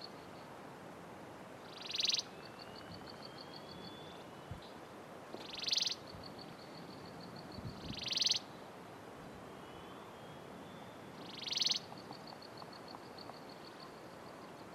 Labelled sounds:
Grey-backed Cisticola (Cisticola subruficapilla)
- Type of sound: call